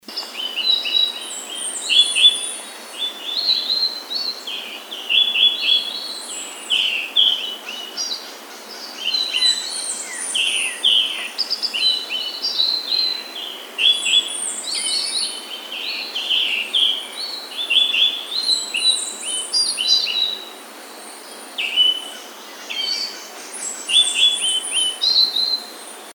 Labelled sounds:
Orange-bellied Euphonia (Euphonia xanthogaster)
- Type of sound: song
- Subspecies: quitensis
- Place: Tandayapa Bird Lodge, Tandayapa Valley, Pichincha, Ecuador
- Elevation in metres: 1780
- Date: 2000-11-19 06:00
- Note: Song from two indiv, only a male was seen